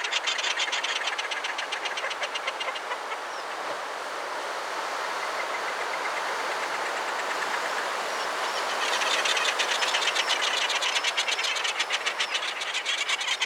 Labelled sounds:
Inca Tern (Larosterna inca)
- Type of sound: song